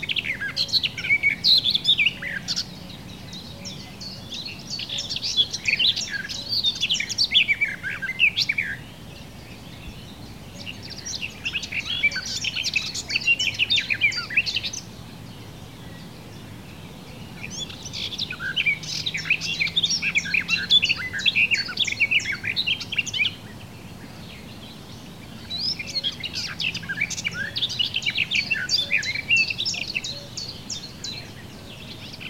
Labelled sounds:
Garden Warbler (Sylvia borin)
- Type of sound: song